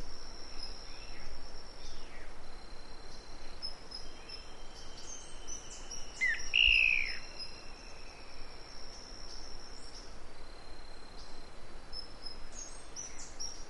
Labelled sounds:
Riparian Antbird (Cercomacroides fuscicauda)
- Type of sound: song